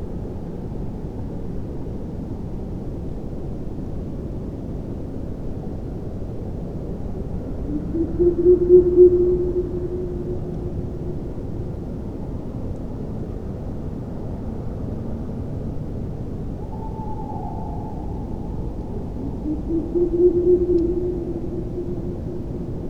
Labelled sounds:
Ural Owl (Strix uralensis)